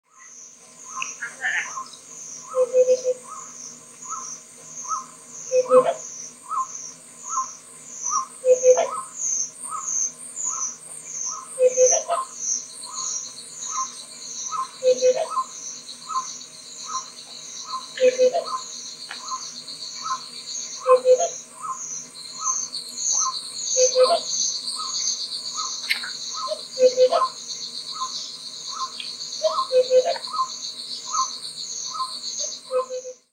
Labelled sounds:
Sunda Cuckoo (Cuculus lepidus)
- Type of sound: song
- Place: Gunung Brinchang, Cameron Highlands, Pahang, Malaysia
- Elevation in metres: 2000
- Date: 2024-04-25 10:00